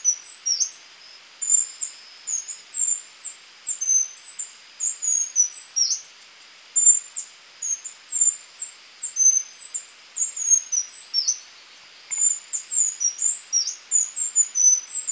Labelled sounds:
Sooty-faced Finch (Arremon crassirostris)
- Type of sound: song